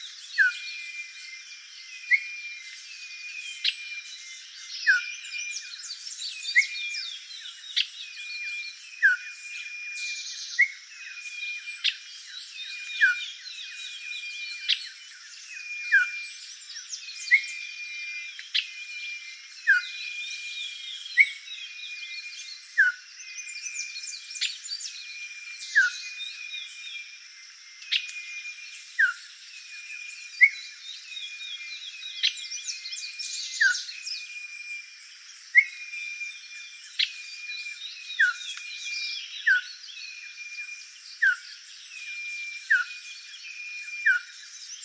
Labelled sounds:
Black-striped Sparrow (Arremonops conirostris)
- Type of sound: call
- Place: Reserva Mangaloma, Pichincha, Ecuador
- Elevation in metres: 850
- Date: 2015-03-15 06:30